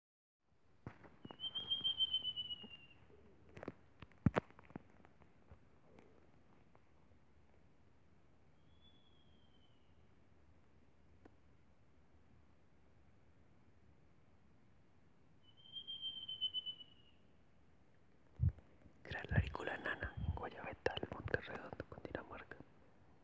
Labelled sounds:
Slaty-crowned Antpitta (Grallaricula nana)
- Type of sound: song
- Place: Monterredondo, Cundinamarca, Colombia
- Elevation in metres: 2500
- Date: 2016-01-09 11:00